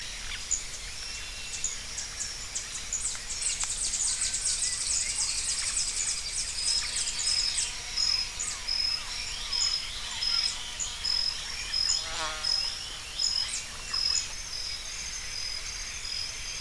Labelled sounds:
Burnished-buff Tanager (Stilpnia cayana)
- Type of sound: song
- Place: Villa Lola area, Bolivar, Venezuela
- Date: 2003-08-08 06:00
- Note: ID certainty 100%. (Archiv. tape 177 side A track 29 seq. A)